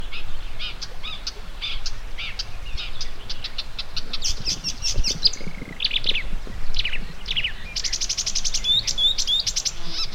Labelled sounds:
Marsh Warbler (Acrocephalus palustris)
- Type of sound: song
- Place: Gmina Komańcza (near Wisłok Wielki), sanocki, Województwo podkarpackie, Poland
- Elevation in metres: 500
- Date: 2018-05-27 08:15